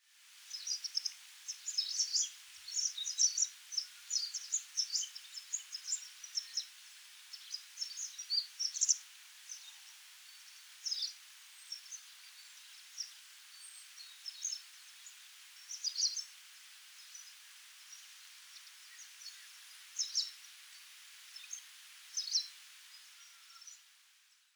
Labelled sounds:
White Wagtail (Motacilla alba)
- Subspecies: yarrellii
- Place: Malvern, Worcestershire, England, United Kingdom
- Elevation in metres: 60
- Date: 2021-12-26 15:30
- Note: Calls by several inds. feeding and flying around at sewage treatmet plant